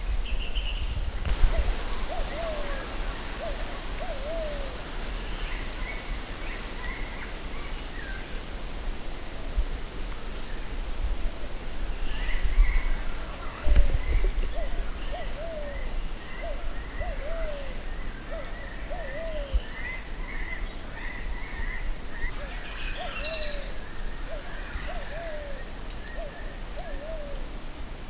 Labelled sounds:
Plain Pigeon (Patagioenas inornata)
- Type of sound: song